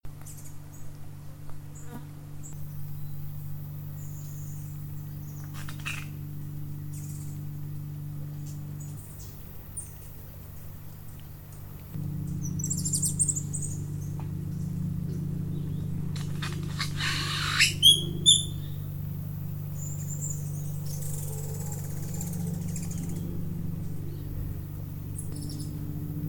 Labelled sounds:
Mangrove Hummingbird (Amazilia boucardi)
- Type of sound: song
- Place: Playa Sandalos Osa Peninsula, Costa Rica
- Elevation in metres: 1
- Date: 2020-03-07 09:00
- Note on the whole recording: Recording cut in places to remove interference